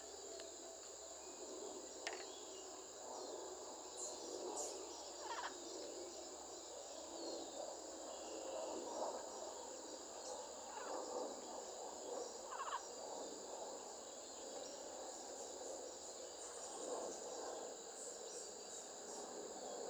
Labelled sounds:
Yellow-headed Amazon (Amazona oratrix)
- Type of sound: call